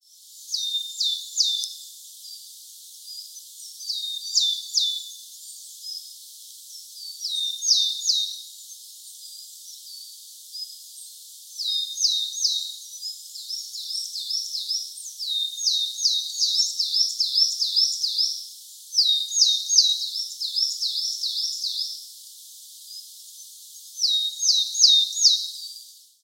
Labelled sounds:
Willow Tit (Poecile montanus)
- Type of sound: song
- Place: Riesewohld, Dithmarschen, Schleswig-Holstein, Germany
- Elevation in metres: 25
- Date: 2008-02-08
- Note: in needle forest; later the Coal Tit is also singing